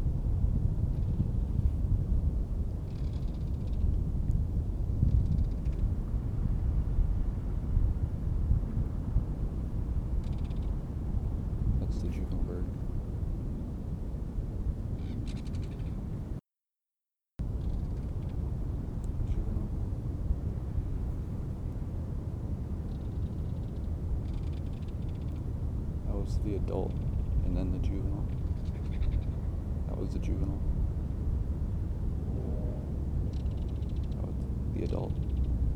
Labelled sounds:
Belted Kingfisher (Megaceryle alcyon)